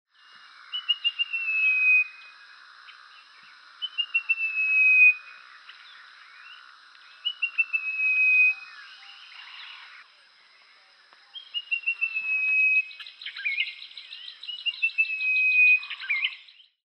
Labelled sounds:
Orange-breasted Bushshrike (Chlorophoneus sulfureopectus)
- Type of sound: song
- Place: Chiengi-Kaputa road, Luapula province, Zambia
- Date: 2016-09-20 06:30